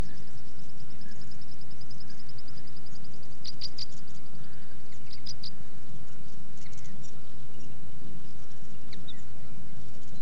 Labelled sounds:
Meadow Pipit (Anthus pratensis)
- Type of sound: call, song
- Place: Tacumshane, Wexford, County Wexford, Ireland
- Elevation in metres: 0
- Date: 2022-05-06 07:30